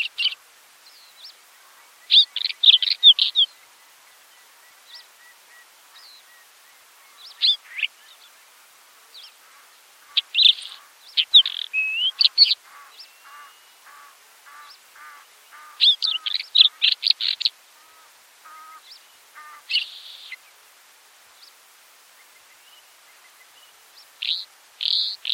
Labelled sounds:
Capped Wheatear (Oenanthe pileata)
- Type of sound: song